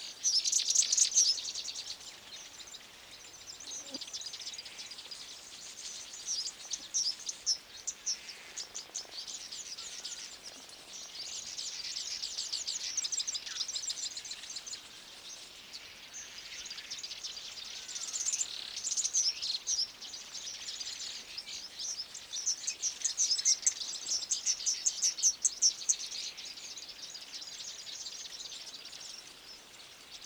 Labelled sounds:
Southern Red Bishop (Euplectes orix)